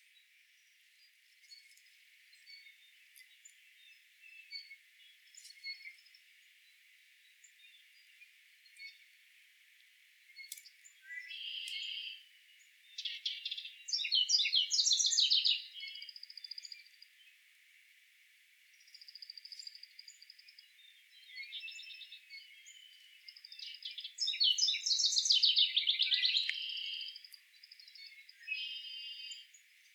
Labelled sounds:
House Wren (Troglodytes aedon)
- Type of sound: call
- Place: New Jersey (near Linden), Union County, New Jersey, United States
- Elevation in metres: 10
- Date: 2017-04-14 8:30